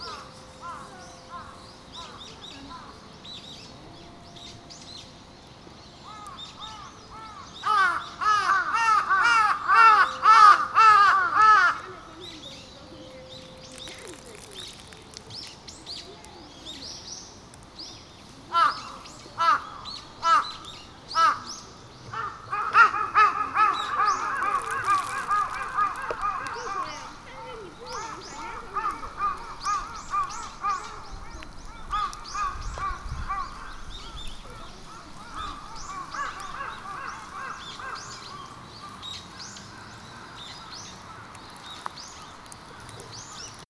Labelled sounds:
Large-billed Crow (Corvus macrorhynchos)
- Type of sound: call